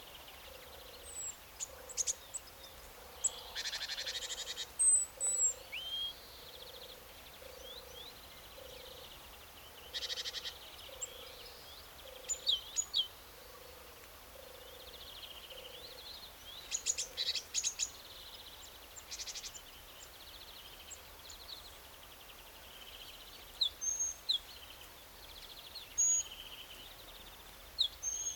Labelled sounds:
Great Tit (Parus major)
- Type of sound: call
- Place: Córdoba (near Santa Cruz), Córdoba, Andalucía, Spain
- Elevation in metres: 280
- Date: 2022-07-06